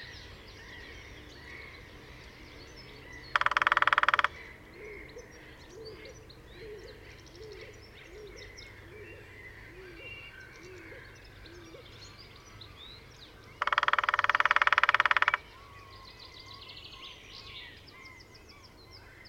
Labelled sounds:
Lesser Spotted Woodpecker (Dryobates minor)